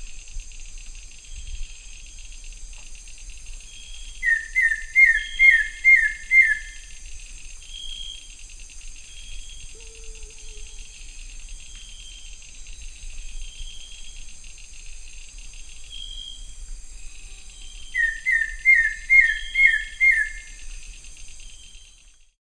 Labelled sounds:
White-shouldered Antbird (Percnostola melanoceps)
- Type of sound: song